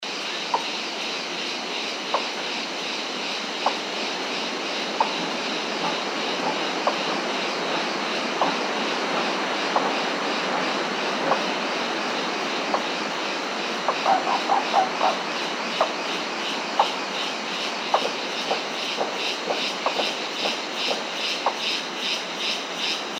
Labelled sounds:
Green-billed Malkoha (Phaenicophaeus tristis)
- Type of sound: call
- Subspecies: longicaudatus
- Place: Bukit Fraser, border of Pahang and Selangor, Malaysia
- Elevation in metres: 1200
- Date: 2008-06-08 16:53
- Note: Response to playback. Construction noise near the end